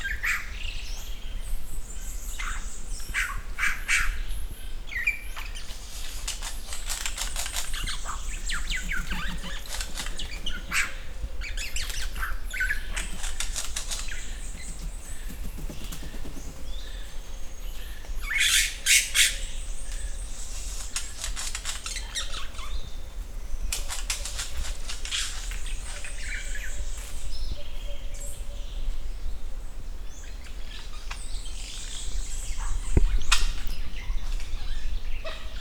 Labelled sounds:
Giant Cowbird (Molothrus oryzivorus)